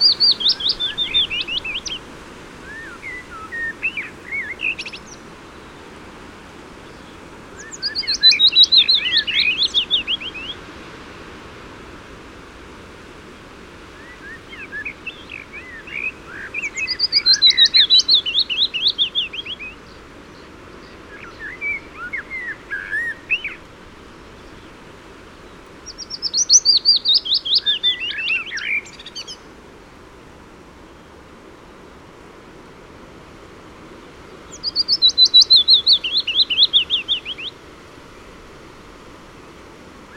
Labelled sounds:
Willow Warbler (Phylloscopus trochilus)
- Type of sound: song